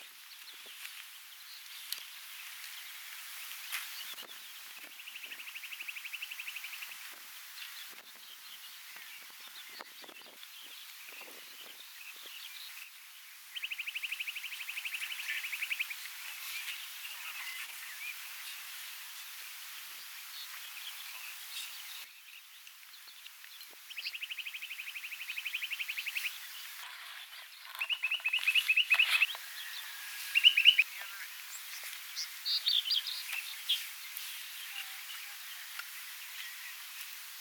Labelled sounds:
Eastern Rock Nuthatch (Sitta tephronota)
- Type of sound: song
- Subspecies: tephronota
- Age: adult
- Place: Kishlyk, Kitob tumani, Qashqadaryo Viloyati, Uzbekistan
- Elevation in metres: 1500
- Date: 2023-05-14 07:00
- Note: Natural vocalizations from single individual perched on rock about 20 meters away